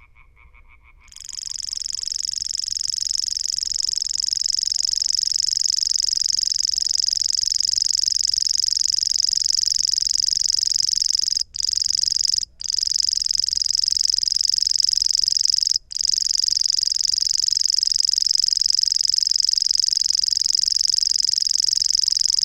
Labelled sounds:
Common Grasshopper Warbler (Locustella naevia)
- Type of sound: song